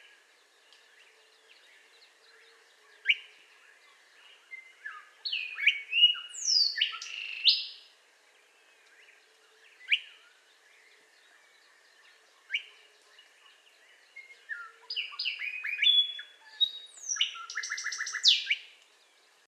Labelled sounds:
Sinaloa Wren (Thryophilus sinaloa)
- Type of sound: song